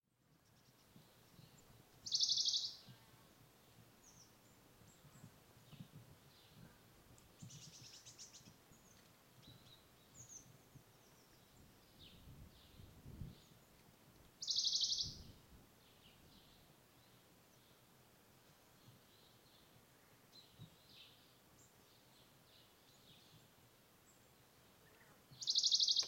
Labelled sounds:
Western Bonelli's Warbler (Phylloscopus bonelli)
- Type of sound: song
- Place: Valongo, Avis, Portalegre, Portugal
- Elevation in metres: 190
- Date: 2021-06-19 11:30